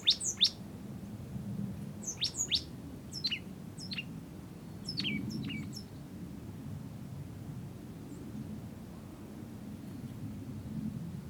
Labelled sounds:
Oak Titmouse (Baeolophus inornatus)
- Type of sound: song